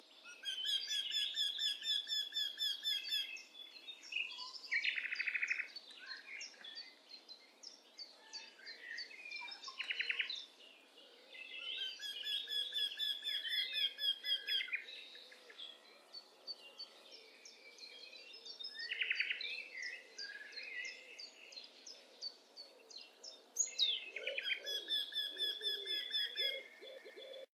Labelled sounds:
Eurasian Wryneck (Jynx torquilla)
- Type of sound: song
- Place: Oder-Spree (near Storkow (Mark)), Brandenburg, Germany
- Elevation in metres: 40
- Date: 2020-05-02 07:38